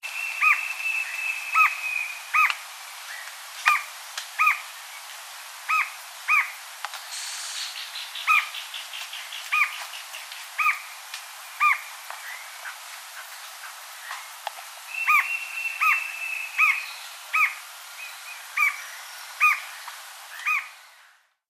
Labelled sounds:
Plain Antvireo (Dysithamnus mentalis)
- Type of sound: call
- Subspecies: mentalis
- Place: Parque do Zizo, Sao Paulo State, Brazil
- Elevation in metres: 700
- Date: 2016-09-08 09:30